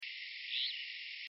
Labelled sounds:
Alder Flycatcher (Empidonax alnorum)
- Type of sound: nocturnal flight call
- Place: United States United States Caroline New York Nocturnal Flight Call Recording Station, United States
- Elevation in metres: 400
- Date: 2012-05-13